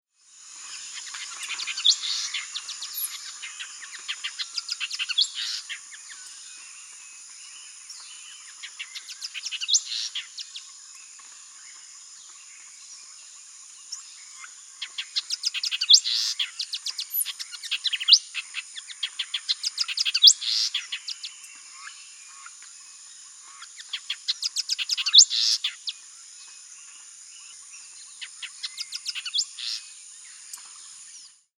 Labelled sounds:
House Wren (Troglodytes aedon)
- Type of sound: song
- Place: Esquinas lodge, Piedras Blancas NP, Puntarenas, Costa Rica
- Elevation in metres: 100
- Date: 2010-03-22 06:30